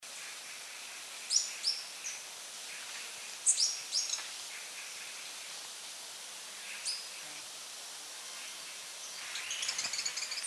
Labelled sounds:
Alagoas Tyrannulet (Phylloscartes ceciliae)
- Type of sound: call
- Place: Estação Ecológica de Murici, Murici, Alagoas, Brazil
- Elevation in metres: 550
- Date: 2019-02-25 12:15